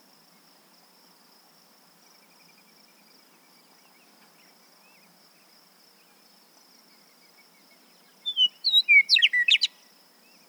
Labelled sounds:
Western Meadowlark (Sturnella neglecta)
- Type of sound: song